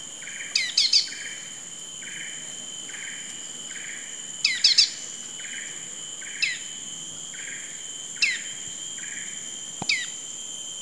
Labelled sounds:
Dark-necked Tailorbird (Orthotomus atrogularis)
- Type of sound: call
- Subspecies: atrogularis
- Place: Gunung Arong Forest Reserve, Mersing (near Endau), Johor, Malaysia
- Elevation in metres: 10
- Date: 2019-10-14 16:30